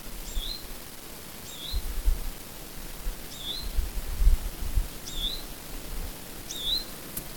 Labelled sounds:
Hutton's Vireo (Vireo huttoni)
- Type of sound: song
- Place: Clayton, Contra Costa County, California, United States
- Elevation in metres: 400
- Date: 2020-11-01 13:00
- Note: Sounds like a Hutton's Vireo to me. Can anyone else verify? Update: Verified as HUVI song. Thanks for the help!